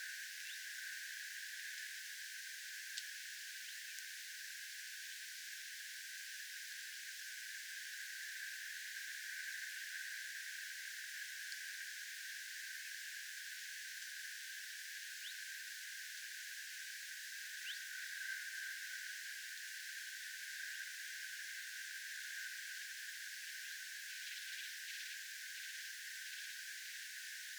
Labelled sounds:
Common Chiffchaff (Phylloscopus collybita)
- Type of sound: nocturnal flight call
- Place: Forêt de Sénart (near Montgeron), Essonne, Île-de-France, France
- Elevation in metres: 90
- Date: 2021-04-27 02:29
- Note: Très rare en migration nocturne. 2 individus, 6 cris. C'est globalement bien faible. Je pense que le bruit d'ailes à la fin n'appartient pas forcément à un des 2 véloces